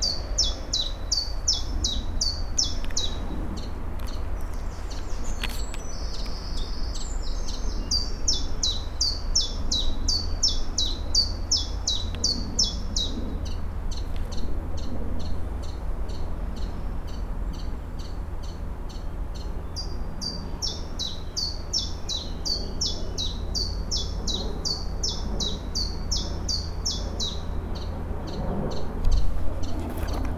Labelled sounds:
Common Chiffchaff (Phylloscopus collybita)
- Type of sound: song